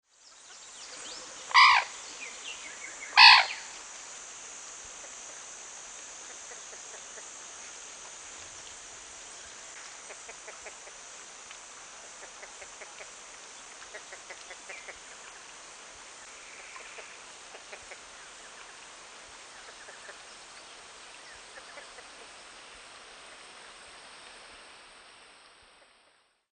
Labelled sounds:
Azure Gallinule (Porphyrio flavirostris)
- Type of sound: song
- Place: Estancia Caparu-Lagunitas, Santa Cruz, Bolivia
- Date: 2006-11-02